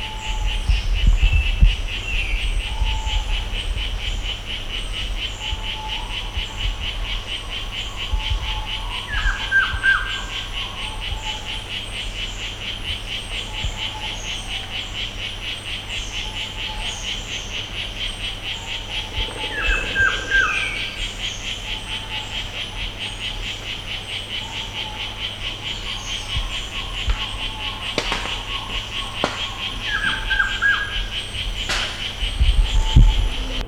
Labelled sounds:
Collared Trogon (Trogon collaris)
- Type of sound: song